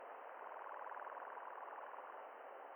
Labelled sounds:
European Nightjar (Caprimulgus europaeus)
- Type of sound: call
- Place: Själsövägen, Gotland, Sweden
- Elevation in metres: 40
- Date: 2015-05-27 01:37
- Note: Gargling sound, a low tempo song, maybe when flying. Heard directly after a flight call. Heavily filtered